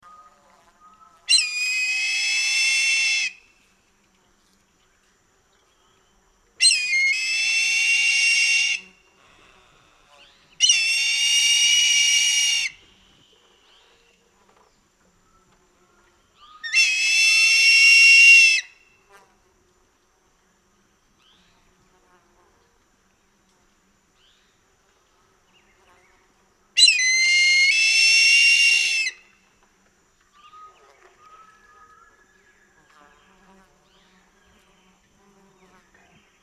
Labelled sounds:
Black-collared Hawk (Busarellus nigricollis)
- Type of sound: call
- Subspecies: nigricollis
- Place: Fazenda Santa Tereza, Rio Pixaim, Mato Grosso, Brazil
- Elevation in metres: 110
- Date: 2012-10-13 17:00
- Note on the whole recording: natural vocalization; calls from an immature bird perched in tall trees along the edge of the river